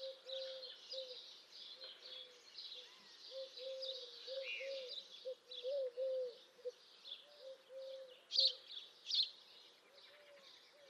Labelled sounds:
Eurasian Collared Dove (Streptopelia decaocto)